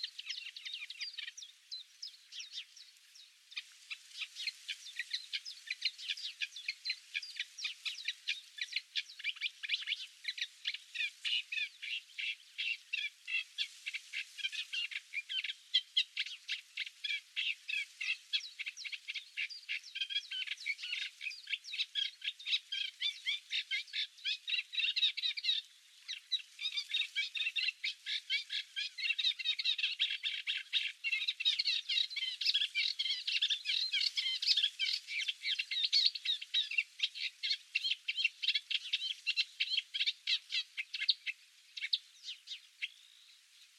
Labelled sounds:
Eurasian Reed Warbler (Acrocephalus scirpaceus)
- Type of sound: song